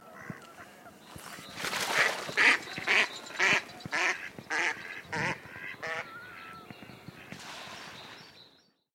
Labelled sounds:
Mallard (Anas platyrhynchos)
- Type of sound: flight call
- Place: Golaten, Laupen, Bern, Switzerland
- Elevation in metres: 460
- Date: 2018-03-23 14:00